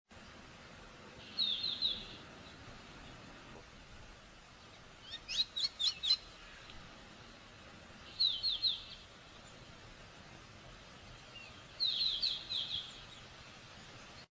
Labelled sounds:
Carib Grackle (Quiscalus lugubris)
- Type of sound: call, song
- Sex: female, male
- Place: Catia La Mar, Vargas, Venezuela
- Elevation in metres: 10
- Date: 2004-03-03 08:30
- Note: Songs or calls of an unidentified bird. Arid coastal woodland and coconut palms